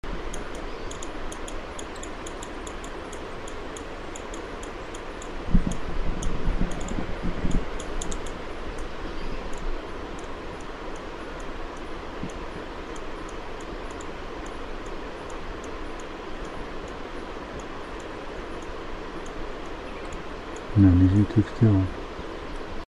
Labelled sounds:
Purple-throated Sunangel (Heliangelus viola)
- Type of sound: call
- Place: Quebrada Honda, Chotas, Cajamarca, Peru
- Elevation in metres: 2700
- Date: 2008-08-14 07:54